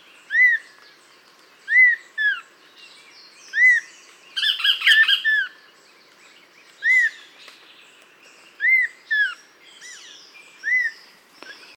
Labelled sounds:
Large-headed Flatbill (Ramphotrigon megacephalum)
- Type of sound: song